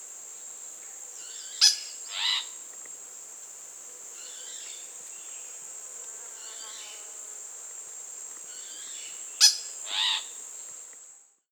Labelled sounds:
Little Cuckoo (Coccycua minuta)
- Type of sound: call
- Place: Mana Dulce, Cundinamarca, Colombia
- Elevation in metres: 380
- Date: 2020-06-07 08:30